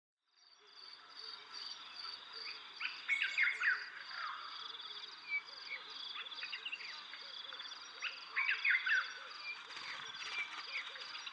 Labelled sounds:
Common Bulbul (Pycnonotus barbatus)
- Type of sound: song
- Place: Lake Bishoftu, Ethiopia
- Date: 2015-12-19 6:30